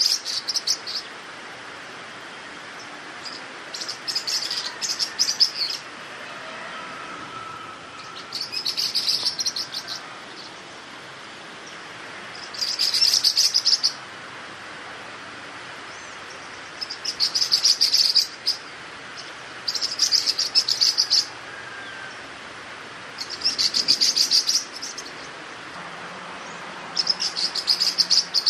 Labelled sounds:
Pacific Parrotlet (Forpus coelestis)
- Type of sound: song